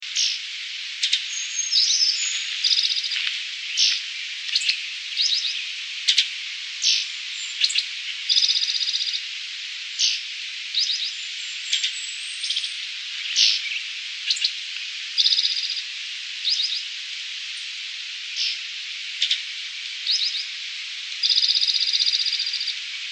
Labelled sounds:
Dark-eyed Junco (Junco hyemalis)
- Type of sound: song
- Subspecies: oreganus
- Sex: male
- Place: Shaver Lake, Fresno County, California, United States
- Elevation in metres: 1700
- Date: 2016-04-30 09:30
- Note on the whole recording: The recording was made with an iPhone 4s using the stock voice memo app, and then touched up with audio software to reduce some of the white noise. The bird was observed during a scuffle with two other male juncos and then flew to a low branch and proceeded to sing this multi part song